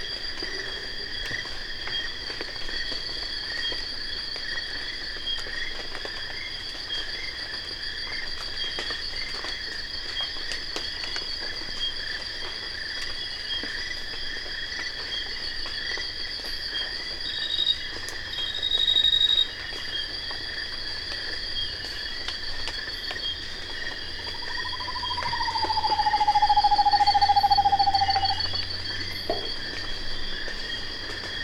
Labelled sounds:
Foothill Screech Owl (Megascops roraimae)
- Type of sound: song